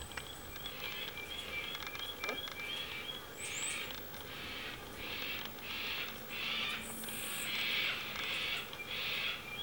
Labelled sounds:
Spotted Quail-thrush (Cinclosoma punctatum)
- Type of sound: call, song
- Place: Staughton Vale, Greater Geelong City, Victoria, Australia
- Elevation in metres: 380
- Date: 2023-02-10 10:53